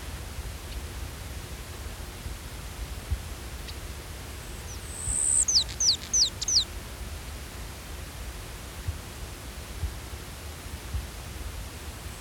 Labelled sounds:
Ash-breasted Sierra Finch (Geospizopsis plebejus)
- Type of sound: song